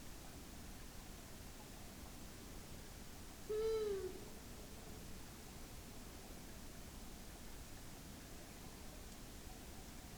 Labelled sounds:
Long-eared Owl (Asio otus)
- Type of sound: song